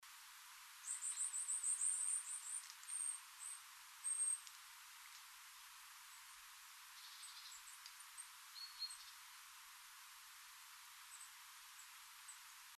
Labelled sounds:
Goldcrest (Regulus regulus)
- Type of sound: call
- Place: Herrsching north forest, Oberbayern, Bayern, Germany
- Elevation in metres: 600
- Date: 2017-10-24 11:30